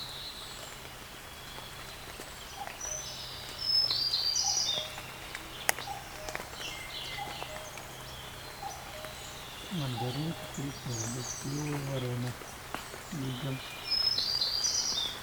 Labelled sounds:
Tristram's Bunting (Emberiza tristrami)
- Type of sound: song